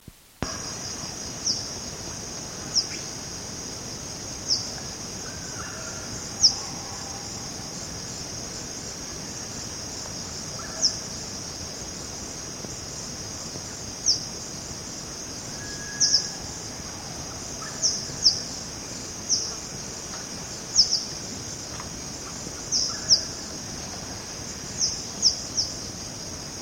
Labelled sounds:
Moluccan Starling (Aplonis mysolensis)
- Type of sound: call
- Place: Halmahera; near Domato [Kali Batu Putih], Indonesia
- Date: 1987-07-27
- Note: Previously published on AVoCet as AV4831. Certainty: slightly less than 100%. ID determined by: not specifically indicated; recordist normally sees birds recorded and indicates if any question. GPS: estimate from Google Earth